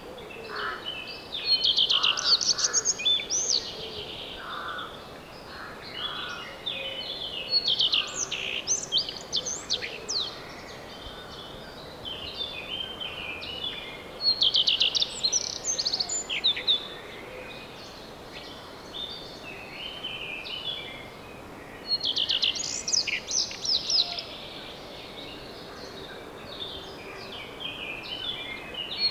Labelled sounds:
Common Redstart (Phoenicurus phoenicurus)
- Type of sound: song